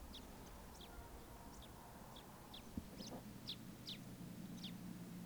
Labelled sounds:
Red-headed Quelea (Quelea erythrops)
- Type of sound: call
- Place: Maputo, Cidade de Maputo, Mozambique
- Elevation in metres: 0
- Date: 2017-10-29 06:00